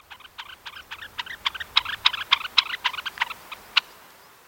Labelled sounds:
Red-necked Phalarope (Phalaropus lobatus)
- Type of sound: song
- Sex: female
- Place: Piesjänkä, Utsjoki, Lapland, Finland
- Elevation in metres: 340
- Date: 2009-06-30 07:00